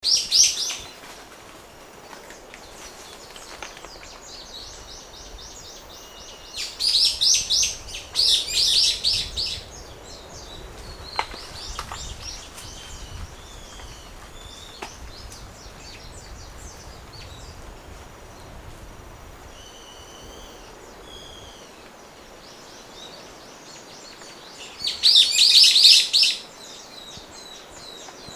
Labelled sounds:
Brown-eared Bulbul (Hypsipetes amaurotis)
- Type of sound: call, song
- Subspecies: harterti
- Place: Lanyu Island, Taiwan
- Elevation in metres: 30
- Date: 2009-04-21 12:00